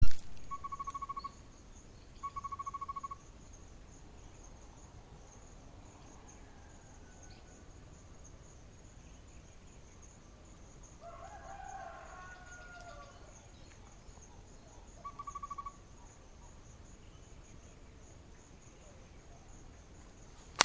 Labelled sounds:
Yellow-rumped Tinkerbird (Pogoniulus bilineatus)
- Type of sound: call, song
- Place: Gede Forest Station, Arabuko-Sokoke Forest, Kenya
- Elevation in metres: 0
- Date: 2007-07-16 10:00